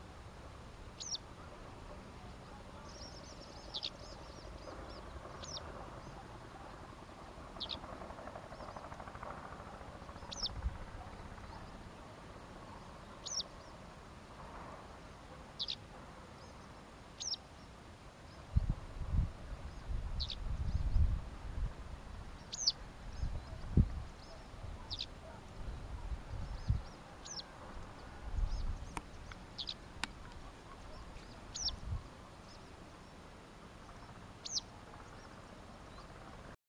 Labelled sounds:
Citrine Wagtail (Motacilla citreola)
- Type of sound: call